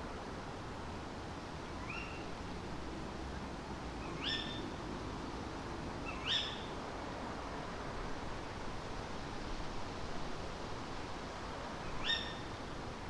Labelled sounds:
Tawny Owl (Strix aluco)
- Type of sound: call